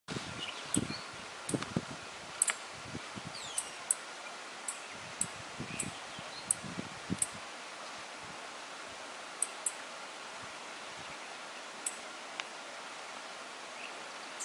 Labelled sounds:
Rusty-crowned Ground Sparrow (Melozone kieneri)
- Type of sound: call
- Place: Michoacán, Mexico
- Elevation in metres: 2000
- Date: 2013-04-20 12:23
- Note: Dos individuos buscando alimento entre el suelo de los matorrales